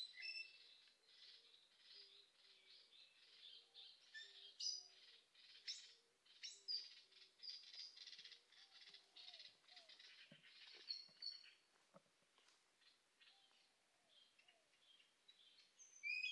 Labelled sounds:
Red-billed Blue Magpie (Urocissa erythroryncha)
- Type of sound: call